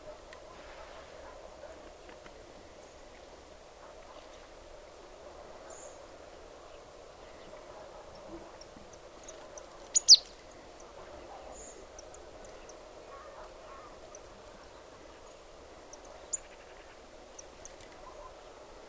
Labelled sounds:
Marsh Tit (Poecile palustris)
- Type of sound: call